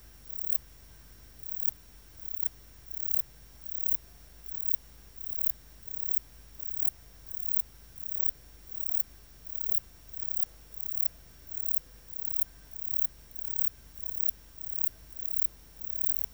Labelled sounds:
Metrioptera caprai
- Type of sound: calling song